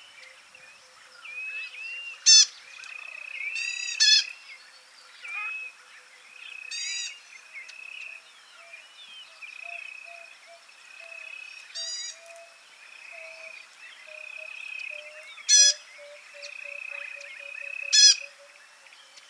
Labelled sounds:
Grey-backed Camaroptera (Camaroptera brevicaudata)
- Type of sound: call